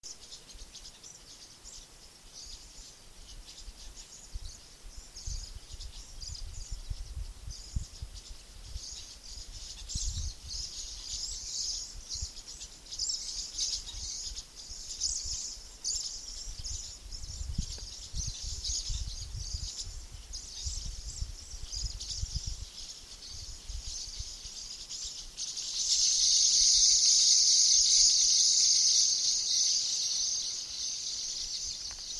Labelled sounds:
Tepui Parrotlet (Nannopsittaca panychlora)
- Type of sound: flight call, song
- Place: Cerro Roraima, Bolivar, Venezuela
- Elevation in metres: 2300
- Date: 2013-01-07 08:00
- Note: At the wall of Roraima